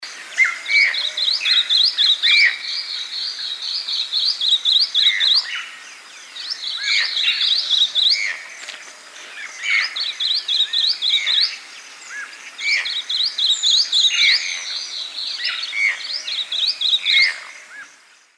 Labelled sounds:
Channel-billed Toucan (Ramphastos vitellinus)
- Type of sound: call
- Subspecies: ariel
- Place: Reserva Biológica A. Ruschi, ES, Brazil
- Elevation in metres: 750
- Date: 1997-11-09 10:45
- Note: Two birds in a dead tree in an open area surrounded by montane forest